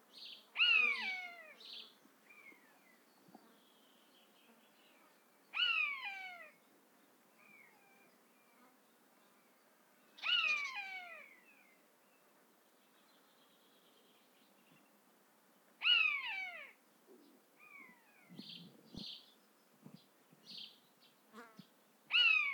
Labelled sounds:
Common Buzzard (Buteo buteo)
- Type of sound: call